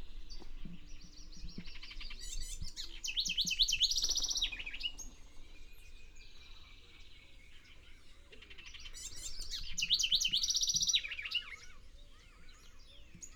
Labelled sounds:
House Wren (Troglodytes aedon)